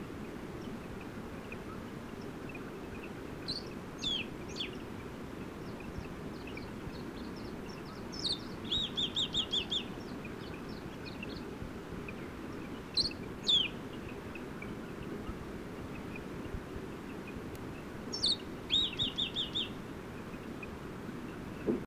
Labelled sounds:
Yellow-breasted Brushfinch (Atlapetes latinuchus)
- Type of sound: song